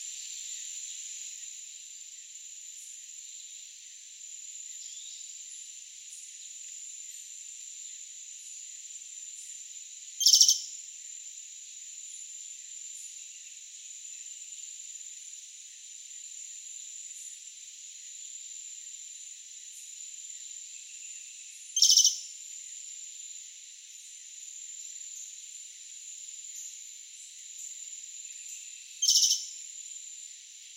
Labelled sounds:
Slaty-winged Foliage-gleaner (Philydor fuscipenne)
- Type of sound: call